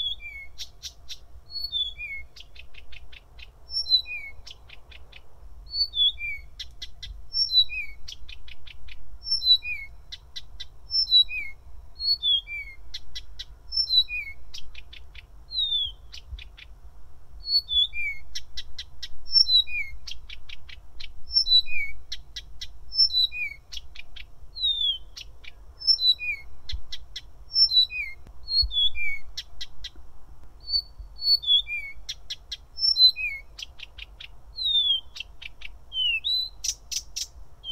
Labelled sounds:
Blyth's Reed Warbler (Acrocephalus dumetorum)